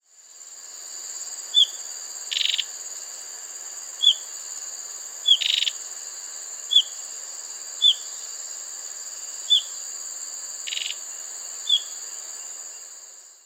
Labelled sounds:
Yellow-rumped Flycatcher (Ficedula zanthopygia)
- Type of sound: call, subsong
- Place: Ulu Sembawang, Singapore
- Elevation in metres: 40
- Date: 2024-01-28 10:00